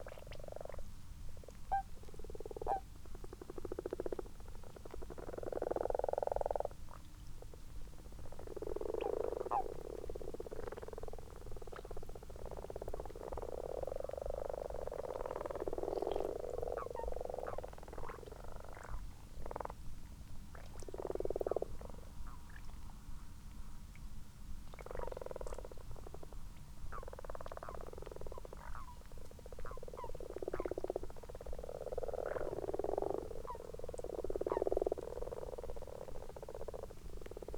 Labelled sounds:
Common Frog (Rana temporaria)
- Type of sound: advertisement call